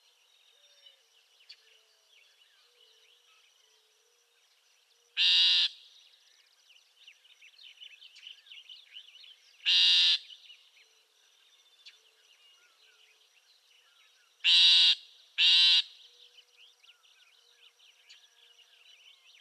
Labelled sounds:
Loggerhead Shrike (Lanius ludovicianus)
- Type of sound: dawn calling